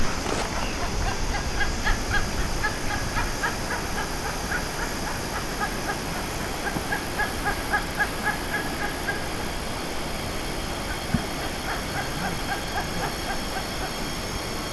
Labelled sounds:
Blyth's Hornbill (Rhyticeros plicatus)
- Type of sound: call
- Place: Limbin Rd., New Ireland Province, Papua New Guinea
- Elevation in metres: 750
- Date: 2014-02-14 15:00
- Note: Calling from forest. No behaviour noted